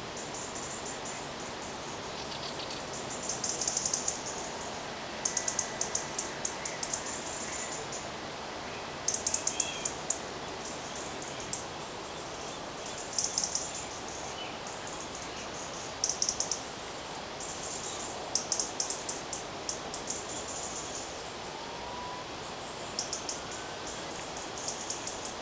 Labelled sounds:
European Robin (Erithacus rubecula)
- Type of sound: call